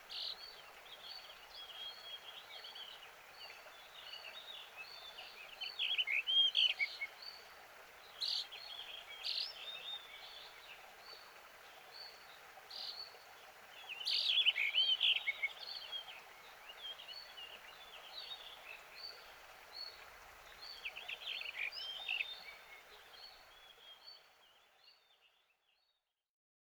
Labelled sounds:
Blue Rock Thrush (Monticola solitarius)